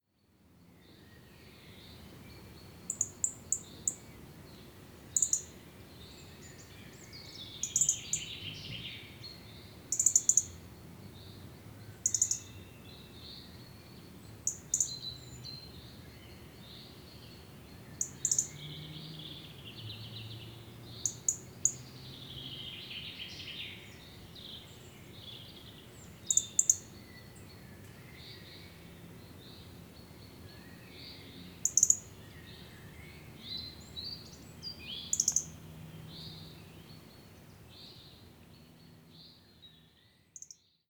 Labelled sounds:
European Robin (Erithacus rubecula)
- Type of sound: alarm call
- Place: Naturpark Stromberg-Heuchelberg, Baden-Württemberg, Germany
- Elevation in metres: 400
- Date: 2020-05-30 20:41
- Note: Alarming, reason unknown. Unattended recording from frequently used forest track in mixed forest. Equipment: Sony PCM-D100. Not exact location. Extract of XC686437